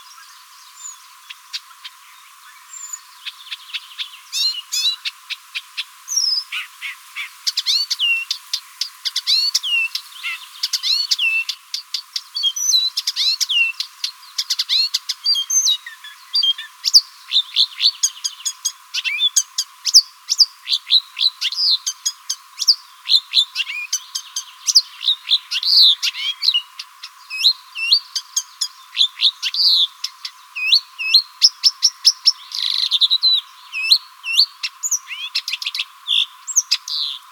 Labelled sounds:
Blyth's Reed Warbler (Acrocephalus dumetorum)
- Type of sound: song